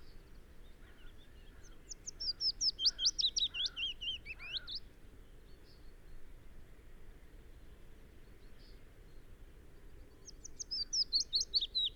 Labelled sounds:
Willow Warbler (Phylloscopus trochilus)
- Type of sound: song